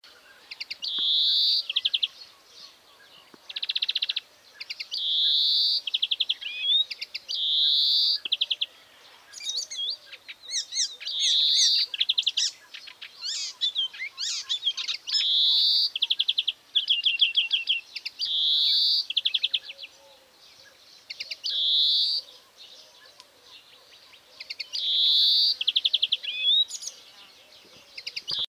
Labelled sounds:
European Greenfinch (Chloris chloris)
- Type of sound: song
- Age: adult
- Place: Otok Pag, Smokvica and environment, Croatia
- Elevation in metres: 20
- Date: 2022-05-23 09:03